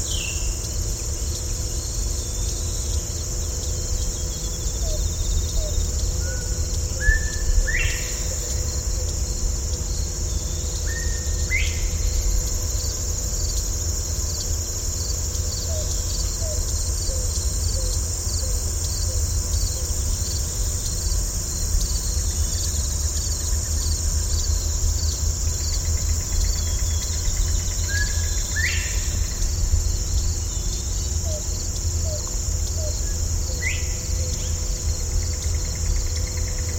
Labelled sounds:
Northern Bobwhite (Colinus virginianus)
- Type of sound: song